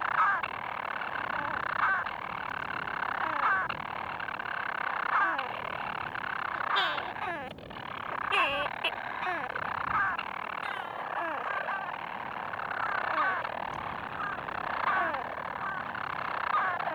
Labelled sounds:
European Storm Petrel (Hydrobates pelagicus)
- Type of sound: song